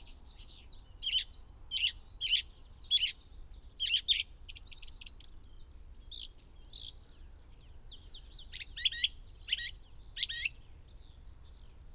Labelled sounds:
Song Thrush (Turdus philomelos)
- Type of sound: song